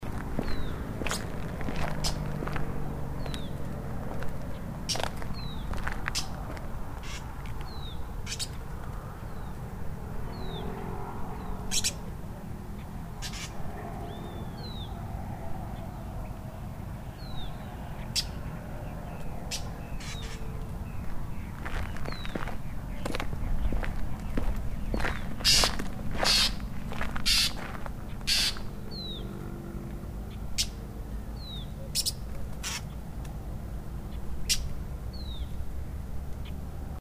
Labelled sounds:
White-banded Mockingbird (Mimus triurus)
- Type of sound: song
- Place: Aeropuerto de la ciudad de La Rioja, prov. La Rioja, Argentina
- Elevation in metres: 200
- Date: 2012-04-25